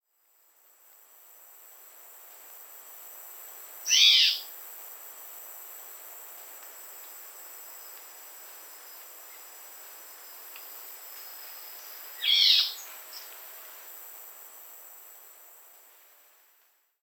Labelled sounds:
Chestnut-backed Antbird (Poliocrania exsul)
- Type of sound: alarm call
- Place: Sendero de El Valle, Colombia
- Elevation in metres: 20
- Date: 2022-07-21 11:31